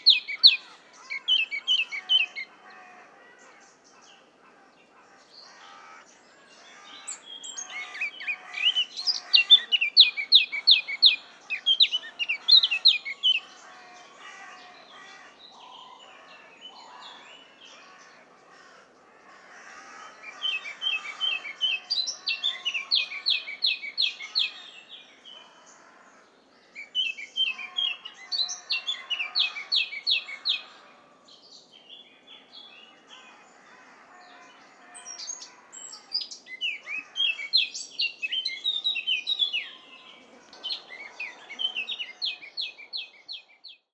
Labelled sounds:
Eurasian Blackcap (Sylvia atricapilla)
- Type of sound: song